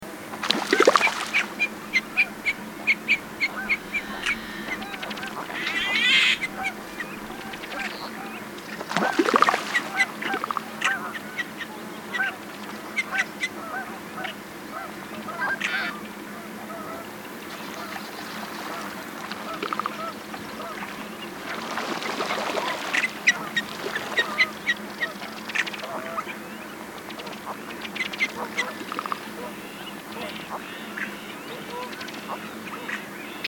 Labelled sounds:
Ruddy Duck (Oxyura jamaicensis)
- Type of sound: call
- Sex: female
- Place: Arapaho NWR, Jackson Co., Colorado, United States
- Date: 2007-07-08 12:45
- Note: calls from females being chase by males. Display sounds from males also barely audible